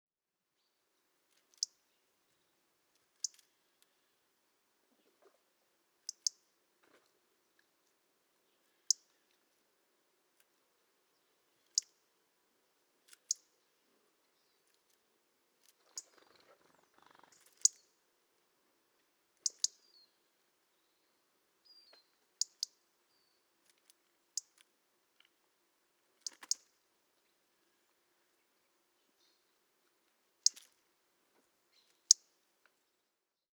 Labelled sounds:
European Robin (Erithacus rubecula)
- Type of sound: call
- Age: juvenile
- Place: Tivedens National Park, Västergötland, Sweden
- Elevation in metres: 170
- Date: 2017-07-20 06:39